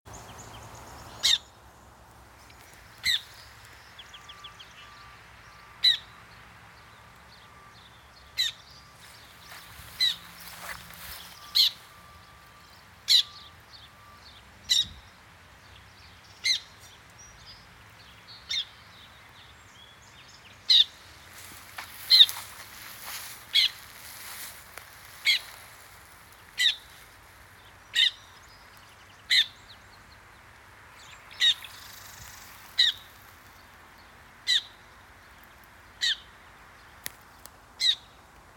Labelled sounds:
Virginia Rail (Rallus limicola)
- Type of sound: call
- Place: Kai Tai Lagoon, Port Townsend, Jefferson County, Washington, United States
- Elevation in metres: 0
- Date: 2021-06-09 11:00